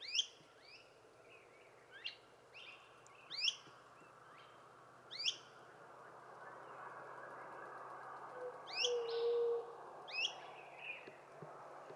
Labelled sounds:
Nutting's Flycatcher (Myiarchus nuttingi)
- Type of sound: dawn song